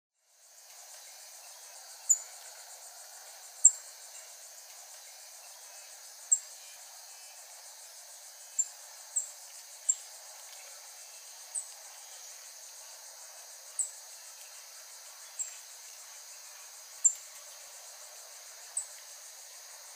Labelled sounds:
Tufted Titmouse (Baeolophus bicolor)
- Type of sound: call
- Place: Oak Hammock Trail, Merritt Island NWR, Brevard County, Florida, United States
- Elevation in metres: 0
- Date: 2013-08-09 08:29